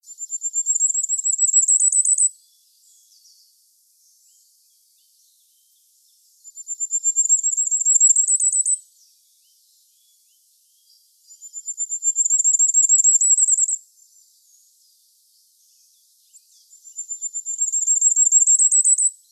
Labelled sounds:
Common Firecrest (Regulus ignicapilla)
- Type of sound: song
- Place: Ins, Erlach District, Canton of Bern, Switzerland
- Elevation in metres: 460
- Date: 2014-03-09 09:00